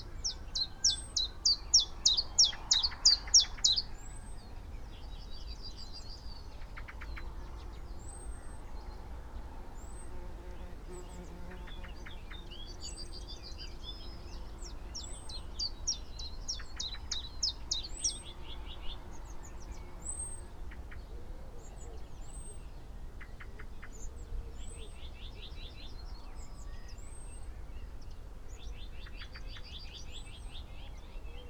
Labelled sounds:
Common Chiffchaff (Phylloscopus collybita)